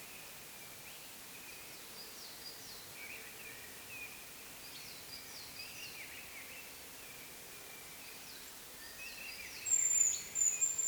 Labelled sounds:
Hazel Grouse (Tetrastes bonasia)
- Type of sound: song